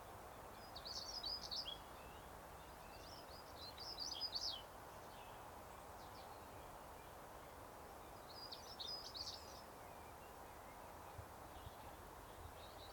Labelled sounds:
European Stonechat (Saxicola rubicola)
- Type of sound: song